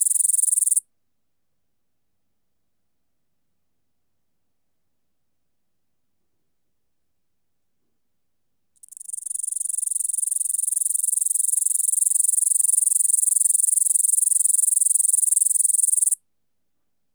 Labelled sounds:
Upland Green Bush-cricket (Tettigonia cantans)
- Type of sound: calling song